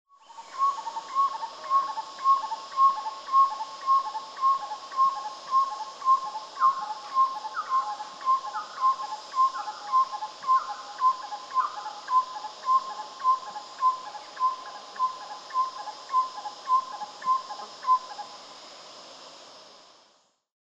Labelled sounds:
Black-collared Barbet (Lybius torquatus)
- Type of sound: song
- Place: Kasanka National Park, Northern Province, Zambia
- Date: 2016-09-22 08:00